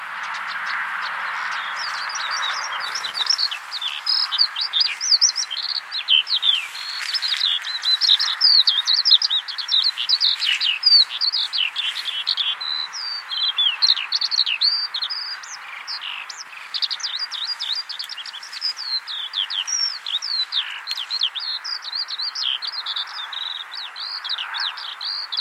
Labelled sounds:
Eurasian Skylark (Alauda arvensis)
- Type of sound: song
- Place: Oberbipp, Wangen, Bern, Switzerland
- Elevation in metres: 460
- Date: 2015-04-05 07:09